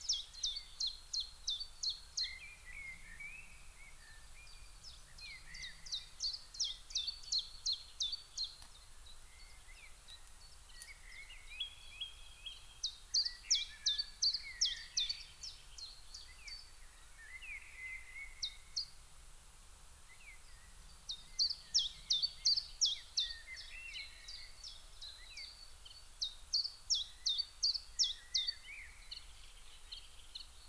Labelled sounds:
Common Chiffchaff (Phylloscopus collybita)
- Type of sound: song